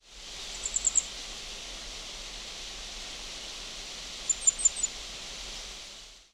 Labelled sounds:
Grey Wagtail (Motacilla cinerea)
- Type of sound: song
- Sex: male
- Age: adult
- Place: Baggböle, Umeå, Västerbottens län, Sweden
- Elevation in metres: 10
- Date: 2021-03-31 08:55